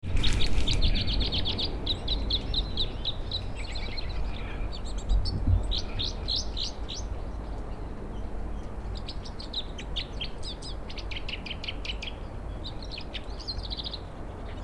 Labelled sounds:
Two-barred Crossbill (Loxia leucoptera)
- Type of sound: song
- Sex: male
- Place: Gmina Lipowiec Kościelny, mławski, mazowieckie, Poland
- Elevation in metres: 160
- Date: 2014-02-26 09:30